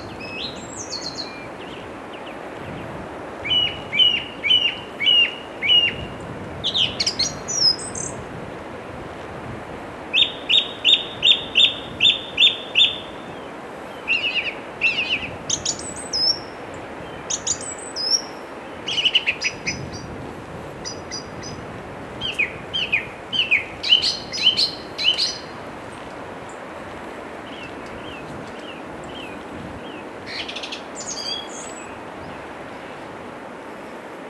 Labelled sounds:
Song Thrush (Turdus philomelos)
- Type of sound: song